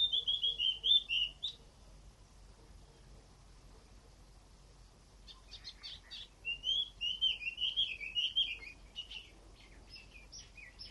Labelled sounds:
Spiny Babbler (Turdoides nipalensis)
- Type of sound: song